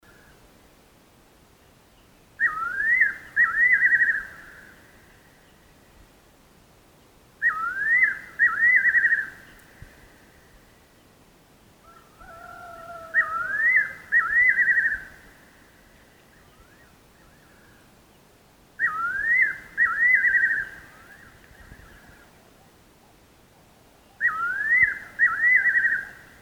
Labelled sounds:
Fiery-necked Nightjar (Caprimulgus pectoralis)
- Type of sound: song
- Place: Nylsvley Nature Reserve, South Africa
- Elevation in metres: 1100
- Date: 2013-09-24 05:30